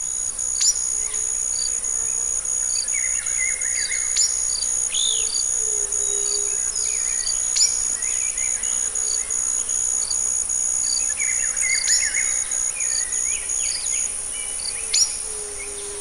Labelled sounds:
Black-headed Saltator (Saltator atriceps)
- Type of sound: call
- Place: Rancho Cielito, Tamaulipas, Mexico
- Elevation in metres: 100
- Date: 2000-06-03 16:00
- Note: ID certainty 100%. (Archiv. tape 102 side B track 34 seq. A)